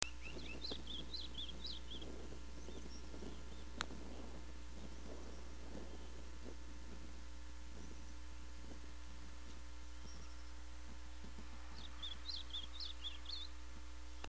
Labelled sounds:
Ultramarine Grosbeak (Cyanoloxia brissonii)
- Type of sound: song
- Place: Praia do Gamela, Sirinhaem, Pernambuco, Brazil
- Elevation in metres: 0
- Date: 2010-02-16 7:00
- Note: Roadside next to edge mangroove. Scapes on cage?